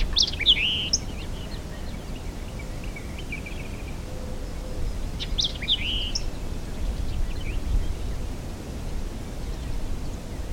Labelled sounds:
White-eyed Vireo (Vireo griseus)
- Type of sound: song